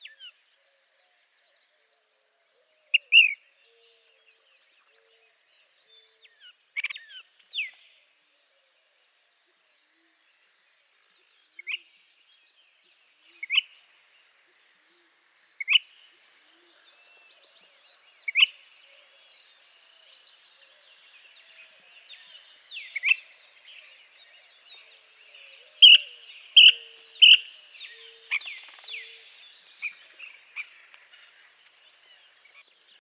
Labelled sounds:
Ash-throated Flycatcher (Myiarchus cinerascens)
- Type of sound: call